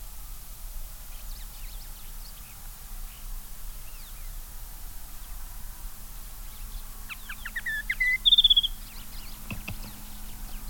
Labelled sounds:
Chestnut-vented Warbler (Curruca subcoerulea)
- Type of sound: song